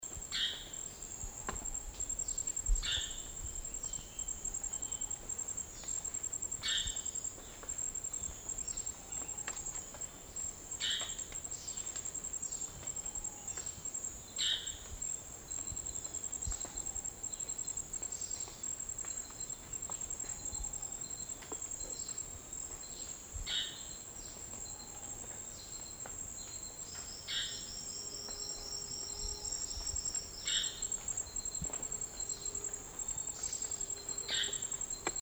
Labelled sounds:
Western Woodhaunter (Automolus virgatus)
- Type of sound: call
- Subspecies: assimilis
- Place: 9.5km NW Pedro Vicente Maldonado, Pichincha, Ecuador
- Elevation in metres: 410
- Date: 1997-07-18 09:25
- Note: Natural call from mixed understory flock